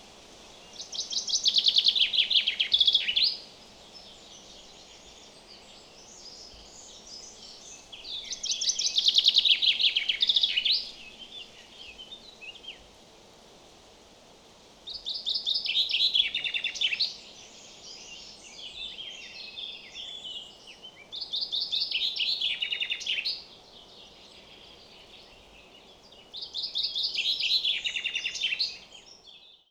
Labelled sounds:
Common Chaffinch (Fringilla coelebs)
- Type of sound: song